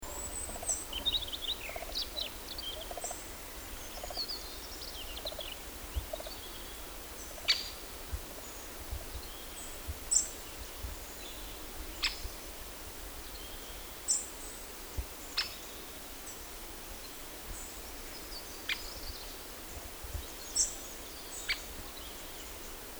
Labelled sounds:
Great Spotted Woodpecker (Dendrocopos major)
- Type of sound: call
- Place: São Facundo e Vale das Mós, Abrantes, Santarém, Portugal
- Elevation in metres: 170
- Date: 2014-10-12 10:00